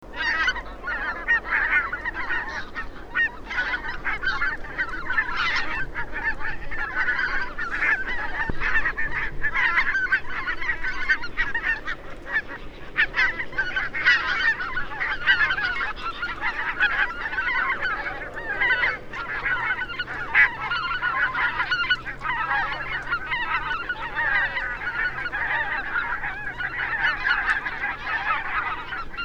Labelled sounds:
Greater White-fronted Goose (Anser albifrons)
- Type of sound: call, flight call
- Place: Goedereede (near Ouddorp), Goeree-Overflakkee, South Holland, Netherlands
- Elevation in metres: 0
- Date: 2009-01-11 10:00